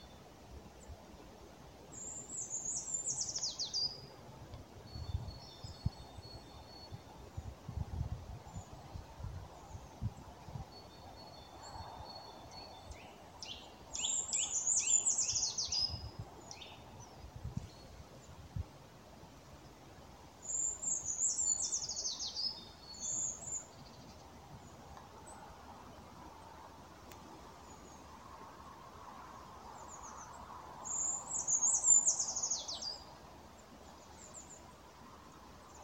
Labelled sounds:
Eurasian Treecreeper (Certhia familiaris)
- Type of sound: song
- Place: Kupina, Velika Kopanica, Općina Oprisavci, Brod-Posavina County, Croatia
- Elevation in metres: 90
- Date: 2022-02-04 12:30